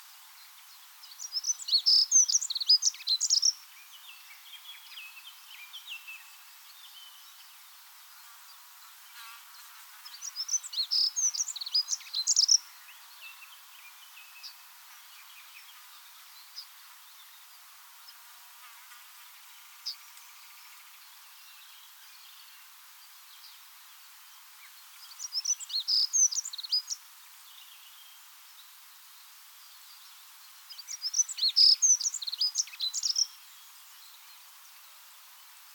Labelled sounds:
Dunnock (Prunella modularis)
- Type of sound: song
- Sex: male
- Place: Marçay, Vienne, Nouvelle-Aquitaine, France
- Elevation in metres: 140
- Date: 2020-04-15 12:47
- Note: Recorder: Zoom F1 + SGH-6 mic